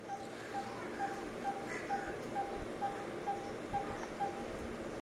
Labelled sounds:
Coppersmith Barbet (Psilopogon haemacephalus)
- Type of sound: call
- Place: Durgapur, Bardhaman, West Bengal, India
- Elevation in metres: 80
- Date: 2014-06-05 07:16
- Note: Equipment: Canon Powershot SX150IS